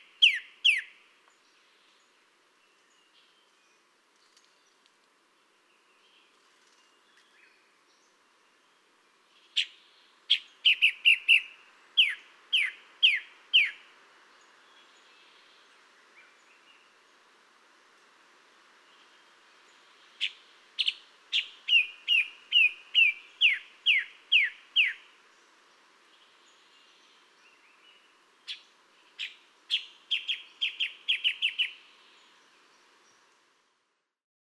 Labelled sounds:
Sharpe's Greenbul (Phyllastrephus alfredi)
- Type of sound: song